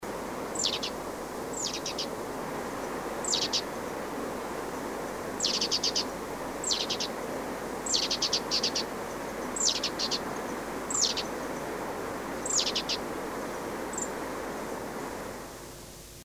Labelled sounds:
Mountain Wren (Troglodytes solstitialis)
- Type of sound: alarm call
- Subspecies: macrourus
- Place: Cusco: 'Inca Trail' between Wynnawaynu and Machu Picchu, Peru
- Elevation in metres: 2600
- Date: 1983-07-11